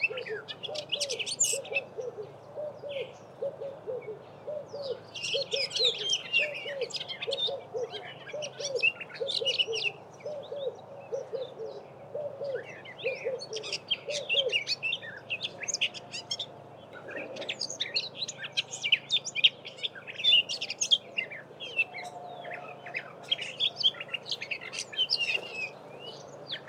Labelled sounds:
Garden Warbler (Sylvia borin)
- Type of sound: song
- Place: Makana Local Municipality (near Makhanda), Western District, Eastern Cape, South Africa
- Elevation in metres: 600
- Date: 2021-11-17 10:30